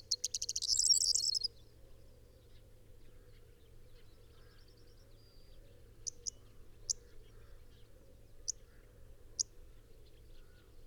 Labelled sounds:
Corn Bunting (Emberiza calandra)